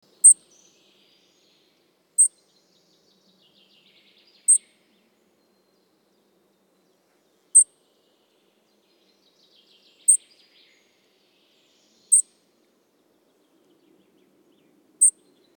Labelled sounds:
European Robin (Erithacus rubecula)
- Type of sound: begging call
- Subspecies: rubecula
- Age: juvenile
- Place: Forêt Domaniale de Rambouillet (near Saint-Léger-en-Yvelines), Yvelines, Île-de-France, France
- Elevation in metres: 150
- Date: 2011-06-30 12:00
- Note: Dependent juveniles certainly having recently leaving the nest